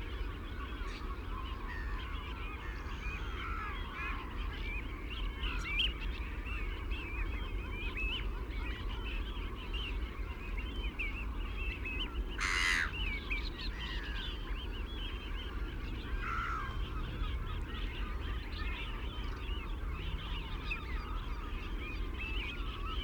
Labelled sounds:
Black-headed Gull (Chroicocephalus ridibundus)
- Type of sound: call